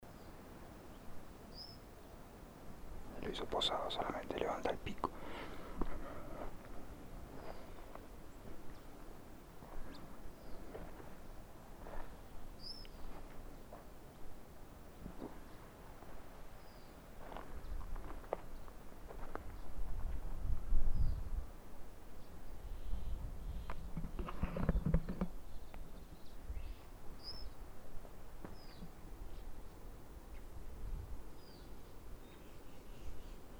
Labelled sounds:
White-winged Black Tyrant (Knipolegus aterrimus)
- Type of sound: song
- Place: Rio Seco, Yavi, Jujuy, Argentina
- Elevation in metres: 3500
- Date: 2012-02-14 10:00